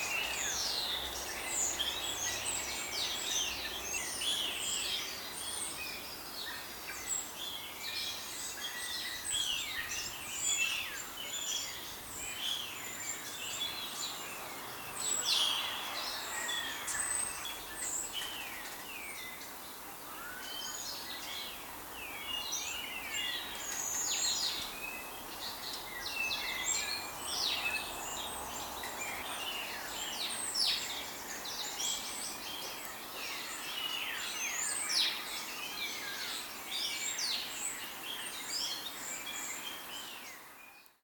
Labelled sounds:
Spotless Starling (Sturnus unicolor)